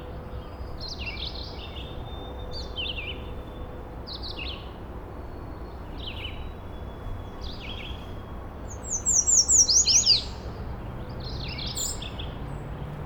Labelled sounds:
White-throated Sparrow (Zonotrichia albicollis)
- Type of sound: song